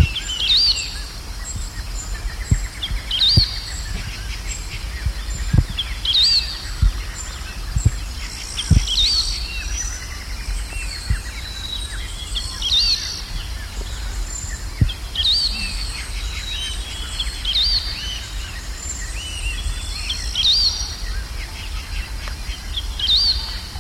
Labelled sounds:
Wedge-tailed Grass Finch (Emberizoides herbicola)
- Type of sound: song